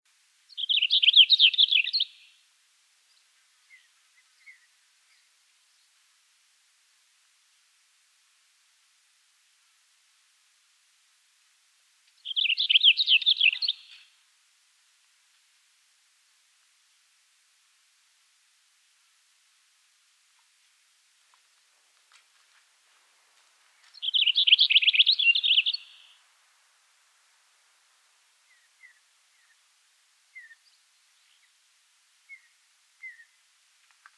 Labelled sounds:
Cassin's Finch (Haemorhous cassinii)
- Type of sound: song
- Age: adult
- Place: Glacier Trail, Great Basin N.P., Nevada, United States
- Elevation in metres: 3200
- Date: 2018-06-08 09:13